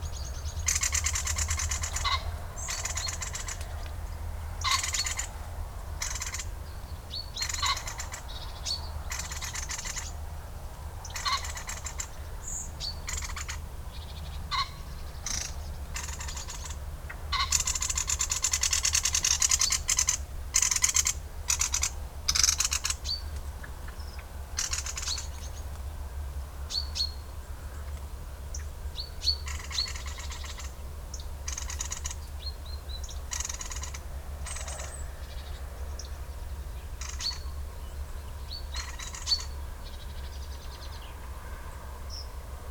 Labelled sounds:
Mistle Thrush (Turdus viscivorus)
- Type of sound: call
- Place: Ryedale District (near Helperthorpe), North Yorkshire, England, United Kingdom
- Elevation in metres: 80
- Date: 2014-10-29 06:47